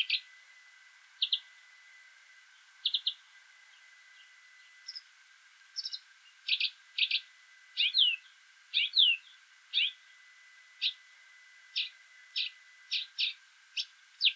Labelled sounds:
Marsh Warbler (Acrocephalus palustris)
- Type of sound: song